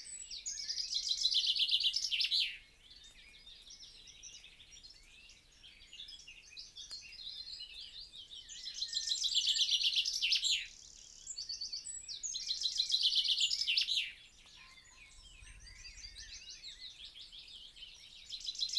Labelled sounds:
Common Chaffinch (Fringilla coelebs)
- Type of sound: song